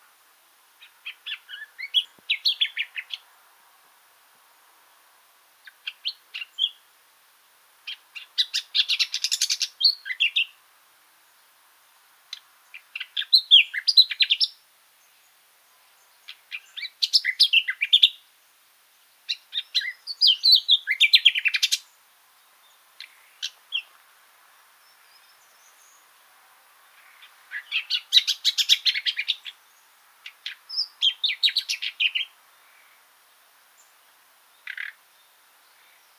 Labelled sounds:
Common Nightingale (Luscinia megarhynchos)
- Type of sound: song
- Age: juvenile
- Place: Alt Empordà (near Castelló d'Empúries), Girona, Catalunya, Spain
- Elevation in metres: 0
- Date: 2019-08-15 07:09
- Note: probably a juvenile bird, weird song!